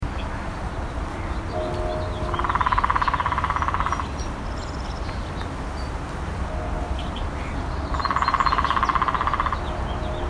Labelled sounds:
Nuttall's Woodpecker (Dryobates nuttallii)
- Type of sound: drumming
- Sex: male
- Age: adult
- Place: Los Angeles, Los Angeles County, California, United States
- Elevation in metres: 100
- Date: 2022-03-18 09:00
- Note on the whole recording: Hybrid Downy Woodpecker x Nuttall's Woodpecker - no option to select this